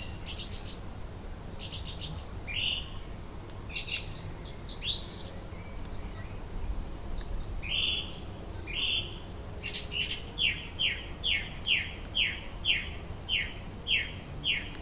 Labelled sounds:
Song Thrush (Turdus philomelos)
- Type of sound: song